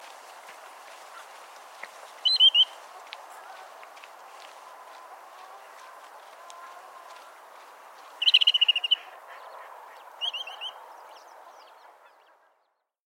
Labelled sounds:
Terek Sandpiper (Xenus cinereus)
- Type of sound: call, flight call
- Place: Klingnau, Zurzach, Aargau, Switzerland
- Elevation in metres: 320
- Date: 2019-09-12 20:30
- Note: First call of a alert perched bird, before beeing flushed by people, 2 & 3 calls are in flight